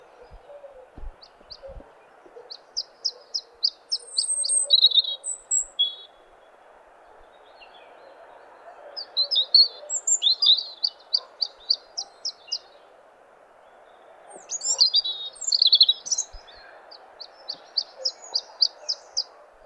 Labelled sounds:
Iberian Chiffchaff (Phylloscopus ibericus)
- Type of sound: call
- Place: Vigo (near As Regadas), Pontevedra, Galicia, Spain
- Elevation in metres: 70
- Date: 2023-04-07 20:00